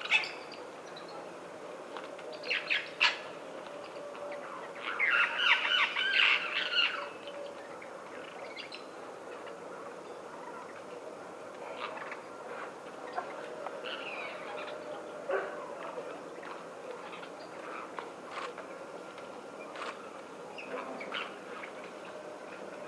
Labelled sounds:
White-fronted Amazon (Amazona albifrons)